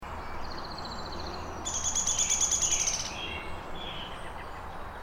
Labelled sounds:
Downy Woodpecker (Dryobates pubescens)
- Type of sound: Recorded on a Marantz PMD661 recorder using a Sennheiser ME66 microphone. playback-used:no